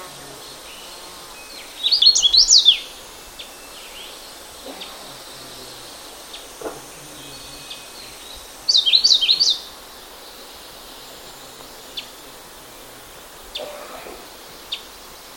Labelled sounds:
Martens's Warbler (Phylloscopus omeiensis)
- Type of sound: song
- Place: Lama Monastery, nr Wolong, Sichuan, China
- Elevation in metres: 2200
- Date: 2015-06-06 15:00